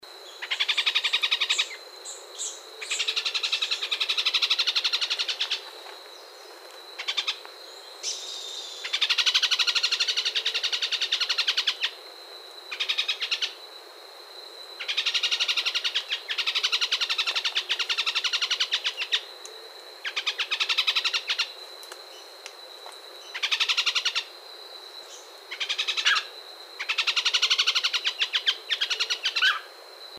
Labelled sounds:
Black-capped Antwren (Herpsilochmus atricapillus)
- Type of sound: song
- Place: São Sebastião das Águas Claras, Nova Lima, Minas Gerais State, Brazil
- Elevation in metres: 1
- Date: 2009-12-10 05:42
- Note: Male song